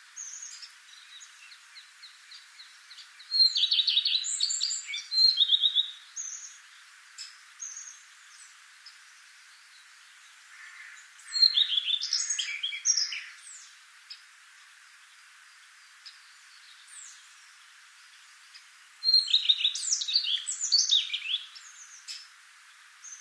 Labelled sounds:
Common Redstart (Phoenicurus phoenicurus)
- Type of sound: Song